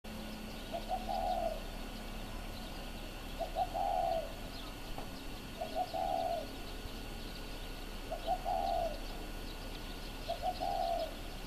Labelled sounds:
Spotted Dove (Spilopelia chinensis)
- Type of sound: song
- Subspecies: chinensis
- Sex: male
- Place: Beijing, Beijing Shi, China
- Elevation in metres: 40
- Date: 2015-03-24 17:00